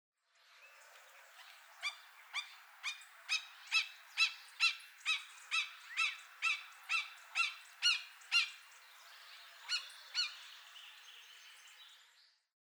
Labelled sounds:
Red-shouldered Hawk (Buteo lineatus)
- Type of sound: call
- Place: Monument Rd and nearby trails, Tijuana River Valley, San Diego, California, United States
- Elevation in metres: 10
- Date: 2013-05-06 08:34